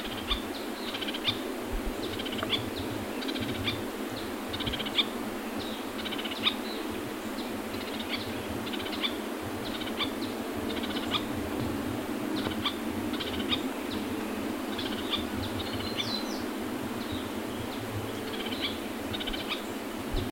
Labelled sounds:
Rufous-capped Spinetail (Synallaxis ruficapilla)
- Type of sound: call